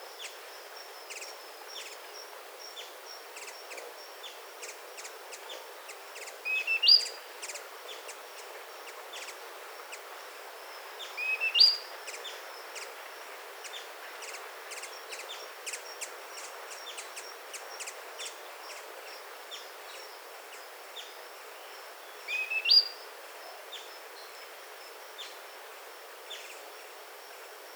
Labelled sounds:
Peruvian Tyrannulet (Zimmerius viridiflavus)
- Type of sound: song